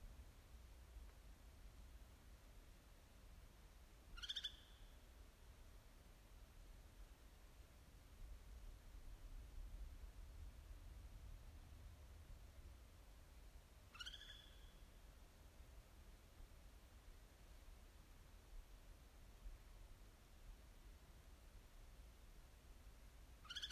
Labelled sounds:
Northern Hawk-Owl (Surnia ulula)
- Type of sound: alarm call